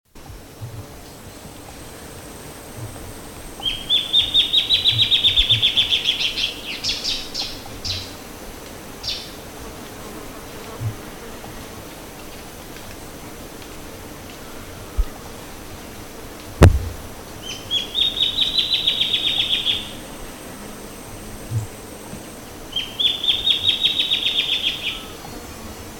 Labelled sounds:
Black-chinned Antbird (Hypocnemoides melanopogon)
- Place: PNN Chiribiquete, cunaré- Amú, Colombia
- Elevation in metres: 350
- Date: 2001-01-02